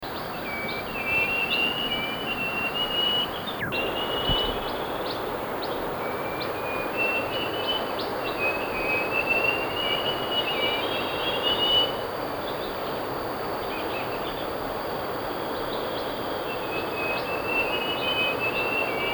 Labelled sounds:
Scaly-crowned Babbler (Malacopteron cinereum)
- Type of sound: song
- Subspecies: rufifrons
- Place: Carita, West Java, Indonesia
- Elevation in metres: 150